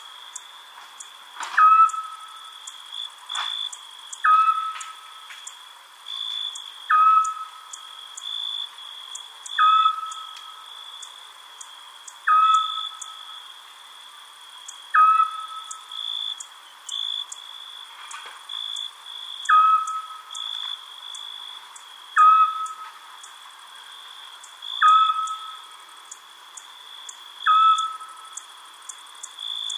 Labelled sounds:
Eurasian Scops Owl (Otus scops)
- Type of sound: song